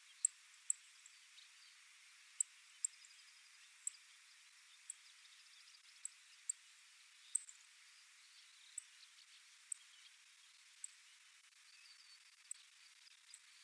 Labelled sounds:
Bell's Sparrow (Artemisiospiza belli)